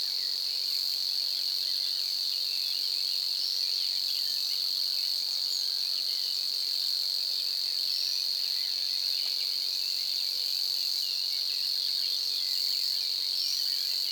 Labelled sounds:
Savi's Warbler (Locustella luscinioides)